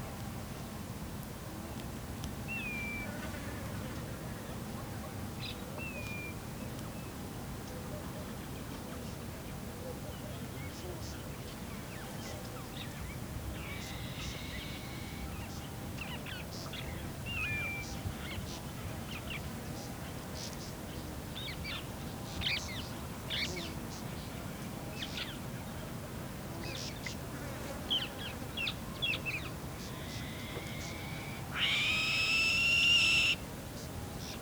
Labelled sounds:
Black-winged Kite (Elanus caeruleus)